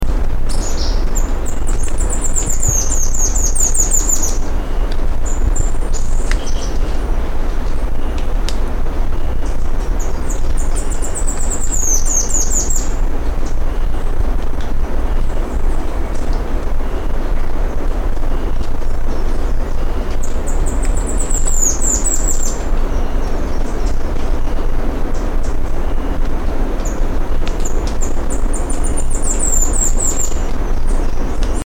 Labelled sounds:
Montane Woodcreeper (Lepidocolaptes lacrymiger)
- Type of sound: song
- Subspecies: aequatorialis
- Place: Mindo, Pichincha, Ecuador
- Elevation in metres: 1400
- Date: 2006-03-27 10:50